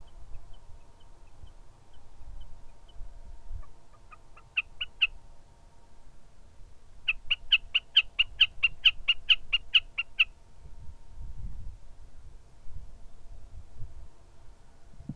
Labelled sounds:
Common Snipe (Gallinago gallinago)
- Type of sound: song
- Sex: male
- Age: adult
- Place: Pau Velho, Praia da Vitória, Azores, Portugal
- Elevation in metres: 440
- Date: 2024-03-01 17:00